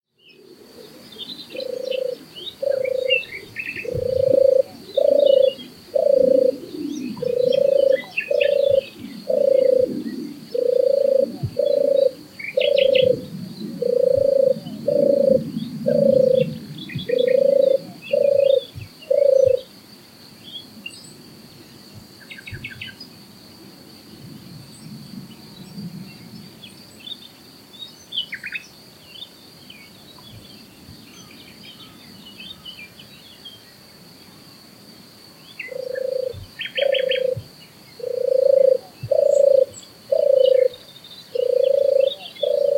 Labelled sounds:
European Turtle Dove (Streptopelia turtur)
- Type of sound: song
- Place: Arrondissement du Blanc (near Saint-Michel-en-Brenne), Indre, Centre-Val de Loire, France
- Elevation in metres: 90
- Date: 2022-05-27 10:00